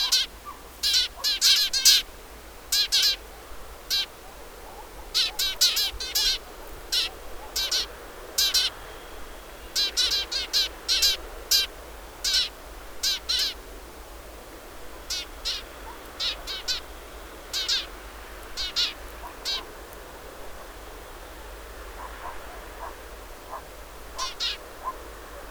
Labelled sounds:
Eurasian Tree Sparrow (Passer montanus)
- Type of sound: call